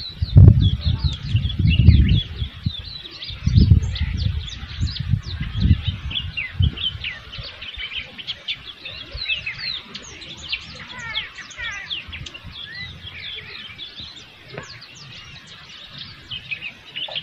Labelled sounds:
Pale White-eye (Zosterops flavilateralis)